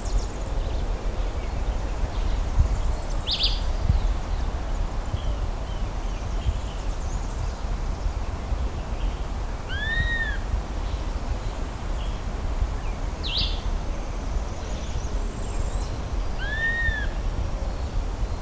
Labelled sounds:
Swainson's Flycatcher (Myiarchus swainsoni)